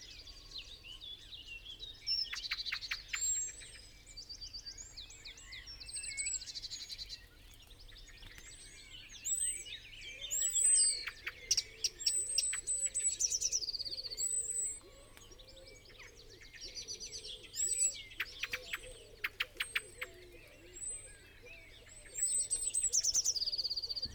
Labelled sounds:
Common Blackbird (Turdus merula)